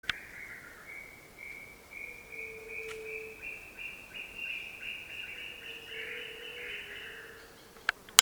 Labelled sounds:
Brown Tinamou (Crypturellus obsoletus)
- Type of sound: call
- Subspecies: obsoletus
- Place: Capanema, Parana, Brazil
- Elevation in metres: 280
- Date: 2013-09-10 14:30